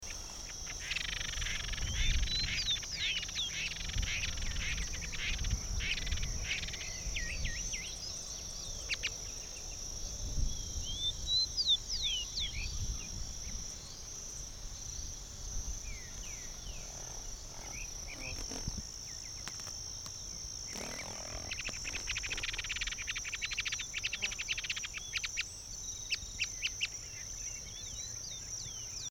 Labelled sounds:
Sharp-tailed Grass Tyrant (Culicivora caudacuta)
- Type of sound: song
- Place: Piedade do Rio Grande, Minas Gerais, Brazil
- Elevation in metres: 1000
- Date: 2013-11-11 06:58